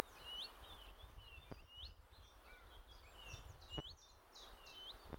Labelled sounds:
Willow Warbler (Phylloscopus trochilus)
- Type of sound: call
- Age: adult
- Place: Plévin, Côtes-d'Armor, Bretagne, France
- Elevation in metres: 190
- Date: 2020-05-16 10:30